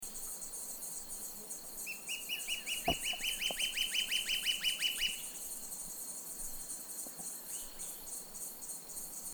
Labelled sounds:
Planalto Woodcreeper (Dendrocolaptes platyrostris)
- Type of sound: song
- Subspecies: platyrostris
- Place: Monte Alegre, Telêmaco Borba, Paraná, Brazil
- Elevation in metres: 850
- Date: 2013-02-22 06:30
- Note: FNJV 29961 - Casa da Floresta